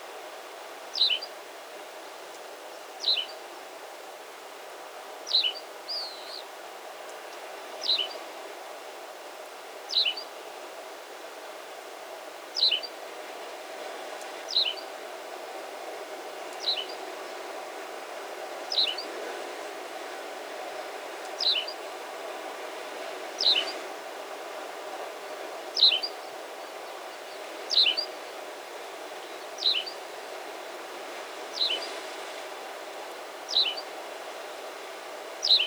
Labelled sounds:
Tawny Pipit (Anthus campestris)